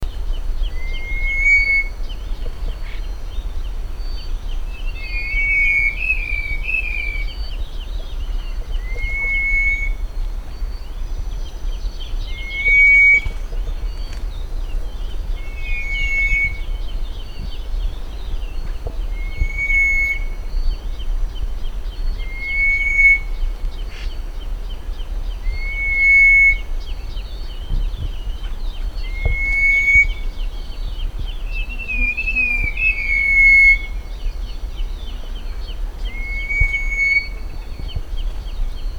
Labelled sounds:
Hook-billed Vanga (Vanga curvirostris)
- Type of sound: song
- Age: adult
- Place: Antsirabe, Sambava, Antsiranana Province, Madagascar
- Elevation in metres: 1200
- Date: 2020-10-21 15:35